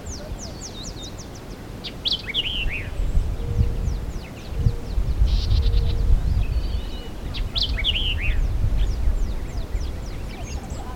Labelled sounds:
White-eyed Vireo (Vireo griseus)
- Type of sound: song